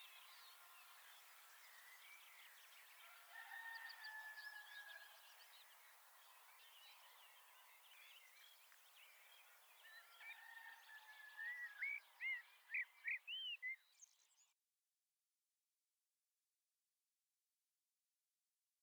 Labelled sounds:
Common Blackbird (Turdus merula)
- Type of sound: song